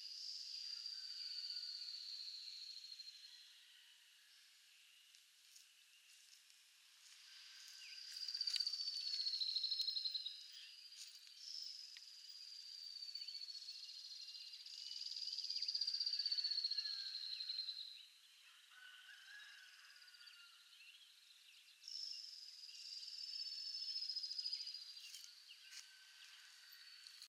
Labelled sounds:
White-striped Woodcreeper (Lepidocolaptes leucogaster)
- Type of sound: song